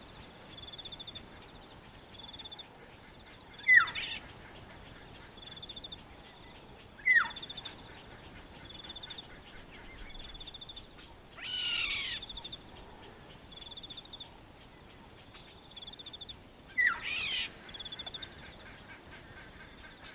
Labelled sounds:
Black-headed Oriole (Oriolus larvatus)